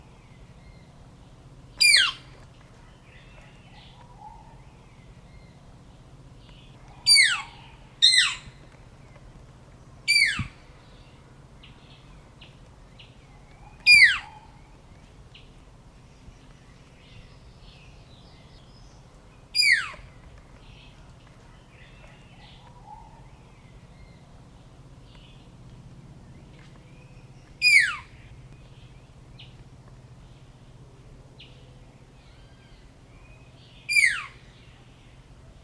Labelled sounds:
Buff-throated Woodcreeper (Xiphorhynchus guttatus)
- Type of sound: call
- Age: adult
- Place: Núcleo da VALE - Carajás, Parauapebas-PA, Pará, Brazil
- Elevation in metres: 650
- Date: 2021-01-09 06:57